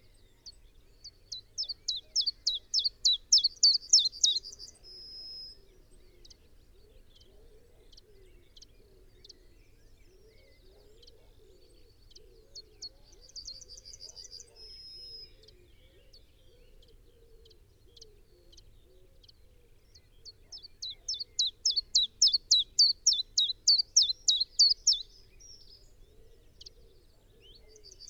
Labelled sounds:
Common Chiffchaff (Phylloscopus collybita)
- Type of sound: song